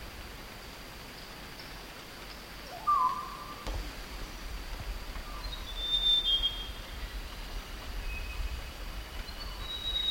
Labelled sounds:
Mountain Tailorbird (Phyllergates cucullatus)
- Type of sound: song